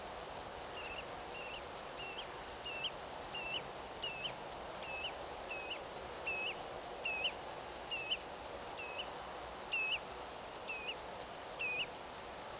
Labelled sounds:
Common Ringed Plover (Charadrius hiaticula)
- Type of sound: call, nocturnal flight call
- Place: Arrondissement de Villefranche-sur-Saône (near Arnas), Rhône, Auvergne-Rhône-Alpes, France
- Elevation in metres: 190
- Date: 2021-09-09 02:00